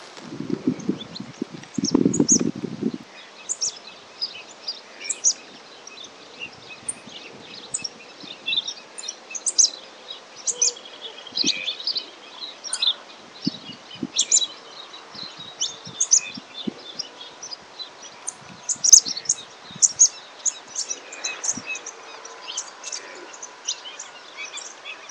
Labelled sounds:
Grassland Yellow Finch (Sicalis luteola)
- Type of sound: call
- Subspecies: luteiventris
- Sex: male
- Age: adult
- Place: Rio do Oeste, State of Santa Catarina, Brazil
- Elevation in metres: 340
- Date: 2022-07-23 13:00
- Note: Espécie de nº358 para Laurentino e arredores